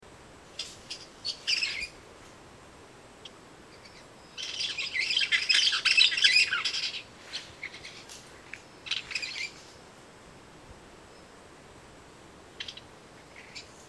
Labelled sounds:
Rose-faced Parrot (Pyrilia pulchra)
- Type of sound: call
- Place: Rio Silanche, Pedro Vicente Maldonado, Pichincha, Ecuador
- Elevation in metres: 250
- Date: 2010-07-21 13:00
- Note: calls from a pair of perched birds